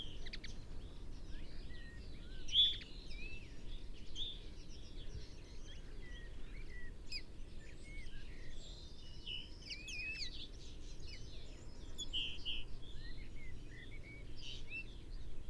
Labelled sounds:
Common Linnet (Linaria cannabina)
- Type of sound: call, flight call, song
- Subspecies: cannabina
- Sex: female, male
- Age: adult
- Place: Ryedale District (near West Lutton), North Yorkshire, England, United Kingdom
- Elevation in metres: 80
- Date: 2023-03-31 07:36
- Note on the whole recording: Linnet call ... song ... not edited ... background noise